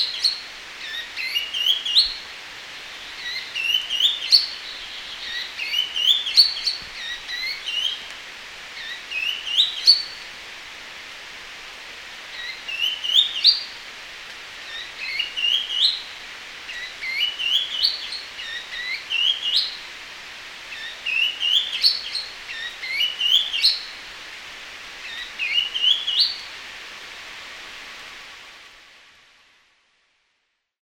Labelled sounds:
Grey-throated Leaftosser (Sclerurus albigularis)
- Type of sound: song